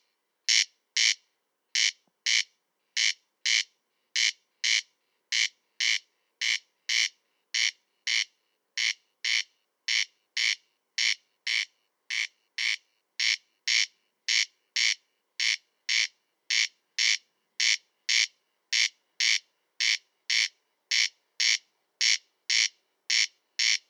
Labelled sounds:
Corn Crake (Crex crex)
- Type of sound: song